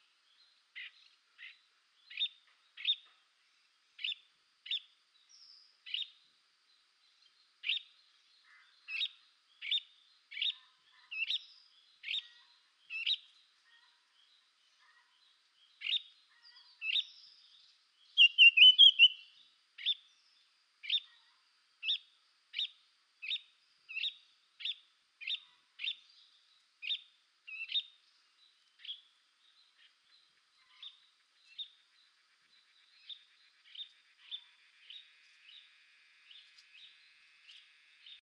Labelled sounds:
Dusky Fulvetta (Schoeniparus brunneus)